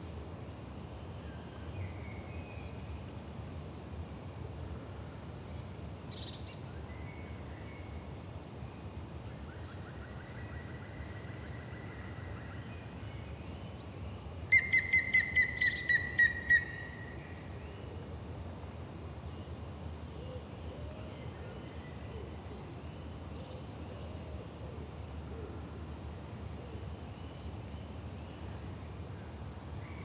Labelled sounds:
Grey-headed Woodpecker (Picus canus)
- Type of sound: song